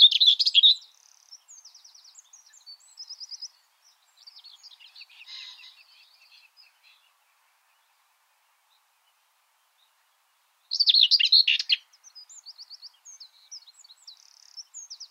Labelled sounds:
Common Whitethroat (Curruca communis)
- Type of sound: song